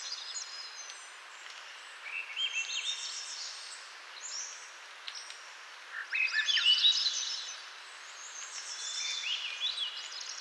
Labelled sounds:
Swainson's Thrush (Catharus ustulatus)